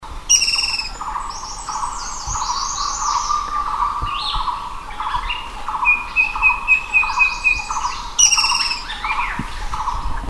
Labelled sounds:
White-browed Piculet (Sasia ochracea)
- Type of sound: call, song
- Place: Lingmethang, Mongar, Bhutan
- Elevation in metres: 1800
- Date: 2020-05-07 08:30
- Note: Single bird seen in the bamboo forests at Lingmethang, Bhutan